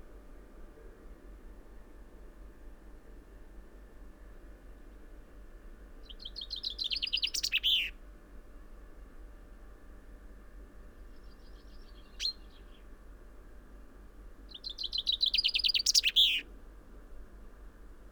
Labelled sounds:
Common Chaffinch (Fringilla coelebs)